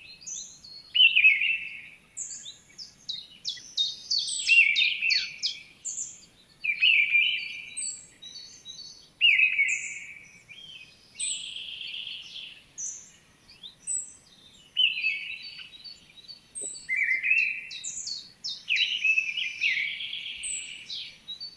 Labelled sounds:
Mistle Thrush (Turdus viscivorus)
- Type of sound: song